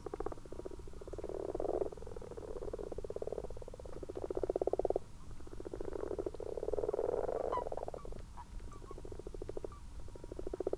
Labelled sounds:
Common Frog (Rana temporaria)
- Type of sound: advertisement call